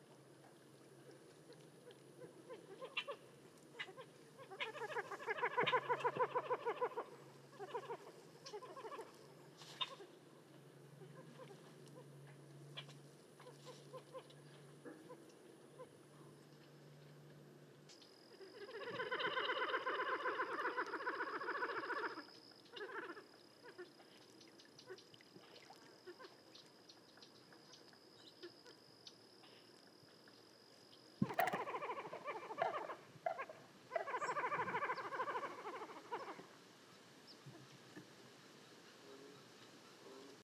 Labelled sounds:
Pied-billed Grebe (Podilymbus podiceps)